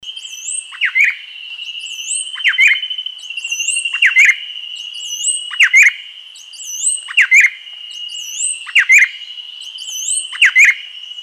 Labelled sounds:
Grey-breasted Wood Wren (Henicorhina leucophrys)
- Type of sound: song
- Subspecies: bangsi
- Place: El Dorado lodge, Cumbre trail, Santa Marta, Magdalena, Colombia
- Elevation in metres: 2000
- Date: 2019-05-31 06:29
- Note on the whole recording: Am not sure what type to call this song, and my initial acquaintance made me think "some kind of blue manakin." This is certainly not the full song of bangsi; at same time it is a commonly made vocalization in the eraly mornings by this form